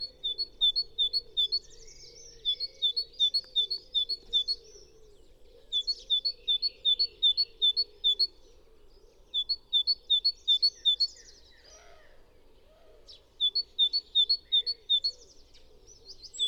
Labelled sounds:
Great Tit (Parus major)
- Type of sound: song
- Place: Ryedale District (near Helperthorpe), North Yorkshire, England, United Kingdom
- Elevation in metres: 80
- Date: 2016-04-22 05:47